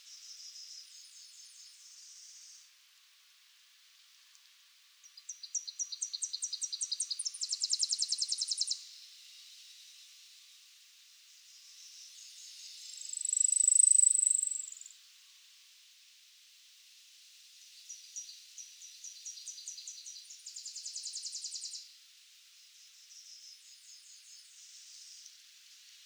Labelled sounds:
Blackpoll Warbler (Setophaga striata)
- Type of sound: song